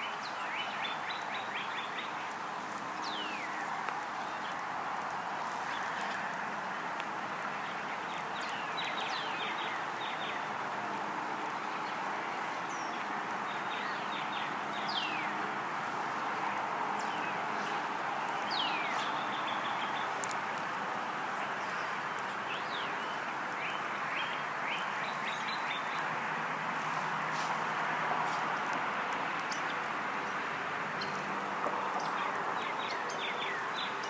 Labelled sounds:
Northern Cardinal (Cardinalis cardinalis)
- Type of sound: song